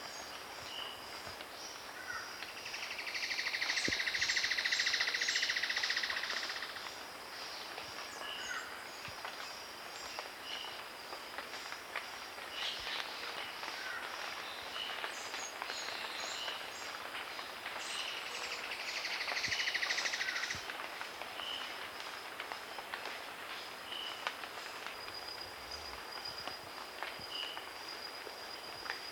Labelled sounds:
Alagoas Foliage-gleaner (Philydor novaesi)